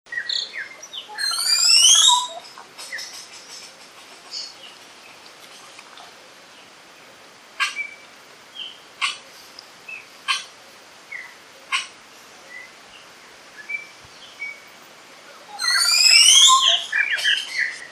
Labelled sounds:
Crested Oropendola (Psarocolius decumanus)
- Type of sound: song
- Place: Estreito, Maranhão Fazenda Monte pio, Brazil
- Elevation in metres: 240
- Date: 2018-07-12 10:45